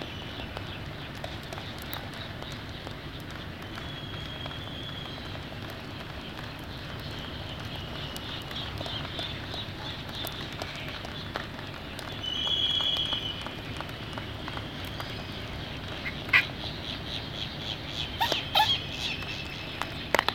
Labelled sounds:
Laysan Albatross (Phoebastria immutabilis)